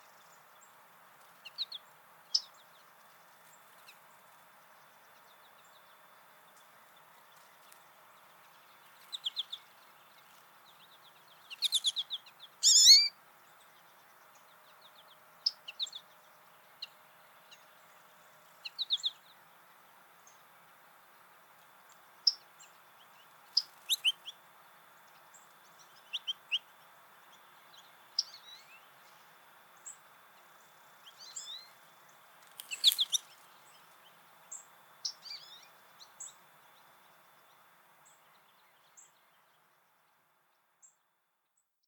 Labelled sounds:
American Goldfinch (Spinus tristis)